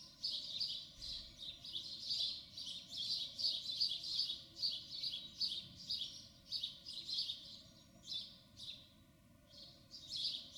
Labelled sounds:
House Sparrow (Passer domesticus)